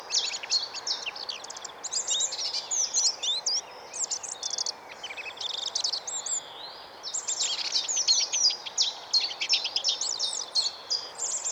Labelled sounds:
Song Thrush (Turdus philomelos)
- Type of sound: subsong
- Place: Alter Flugplatz in Frankfurt-Bonames (near Frankfurt am Main), Darmstadt, Hessen, Germany
- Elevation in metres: 100
- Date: 2020-04-05 09:20